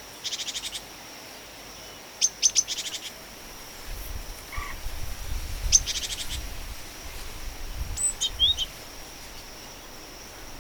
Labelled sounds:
Great Tit (Parus major)
- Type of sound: song